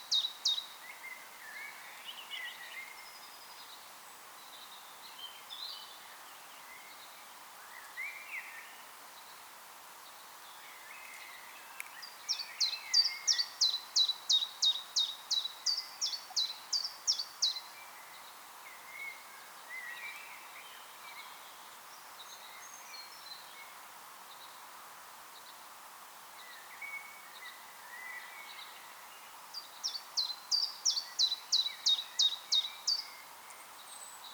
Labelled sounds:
Common Chiffchaff (Phylloscopus collybita)
- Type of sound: song